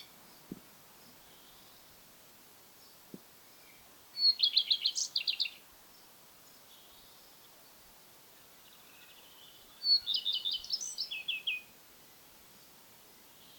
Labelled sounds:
Common Redstart (Phoenicurus phoenicurus)
- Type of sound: song